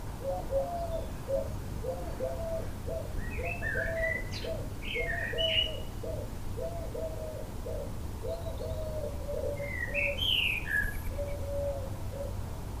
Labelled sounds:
Common Blackbird (Turdus merula)
- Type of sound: song
- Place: Roosendaal, Roosendaal, Noord-Brabant, Netherlands
- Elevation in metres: 10
- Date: 2021-04-04 20:25